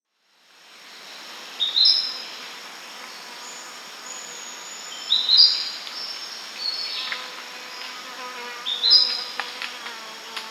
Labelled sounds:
Mistletoebird (Dicaeum hirundinaceum)
- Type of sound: call
- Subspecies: hirundinaceum
- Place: Tully Falls National Park, Queensland, Australia
- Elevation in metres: 850
- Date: 2017-01-23 08:30